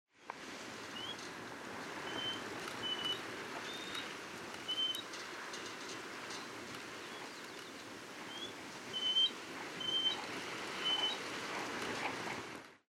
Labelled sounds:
Magellanic Oystercatcher (Haematopus leucopodus)
- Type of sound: call
- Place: Laguna Verde, Porvenir, XII Región, Chile
- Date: 2018-12-11 13:30